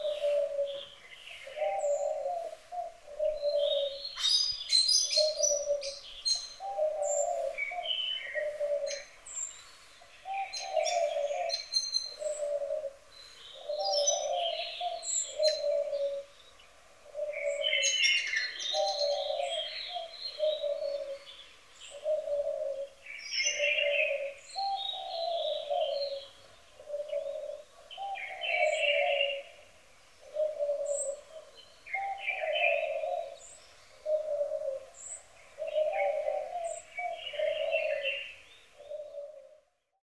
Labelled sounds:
Eyebrowed Thrush (Turdus obscurus)
- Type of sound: call